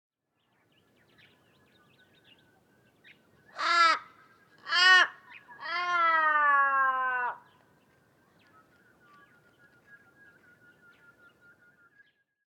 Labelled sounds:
Australian Raven (Corvus coronoides)
- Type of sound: song
- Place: Paroo Darling National Park, New South Wales, Australia
- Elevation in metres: 120
- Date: 2020-08-30 08:00